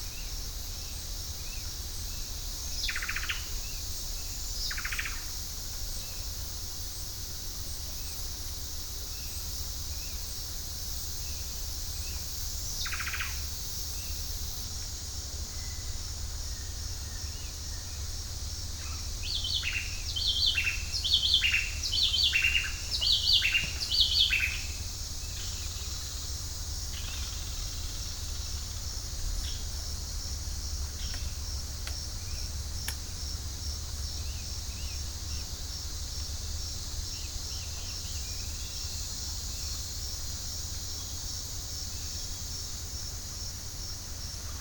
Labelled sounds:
Bay Wren (Cantorchilus nigricapillus)
- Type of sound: song